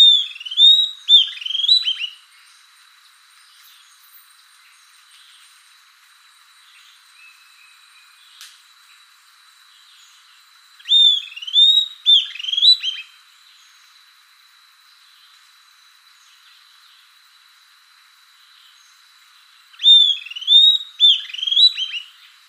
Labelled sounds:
Southern Antpipit (Corythopis delalandi)
- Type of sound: song